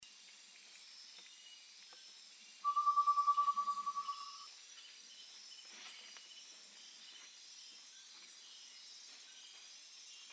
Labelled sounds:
Amazonian Pygmy Owl (Glaucidium hardyi)
- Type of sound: song
- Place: ARCC, Madre de Dios, Peru
- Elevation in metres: 150
- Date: 2013-02-28 20:51